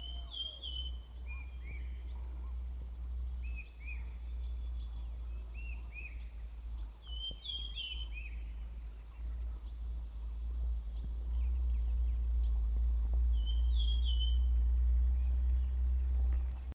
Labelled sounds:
Black-throated Sunbird (Aethopyga saturata)
- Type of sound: call